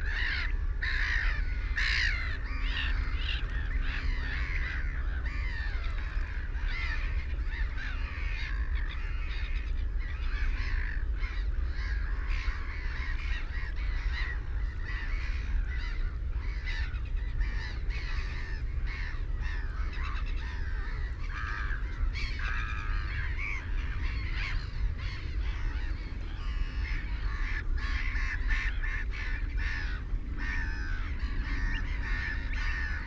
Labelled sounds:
Black-headed Gull (Chroicocephalus ridibundus)
- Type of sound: call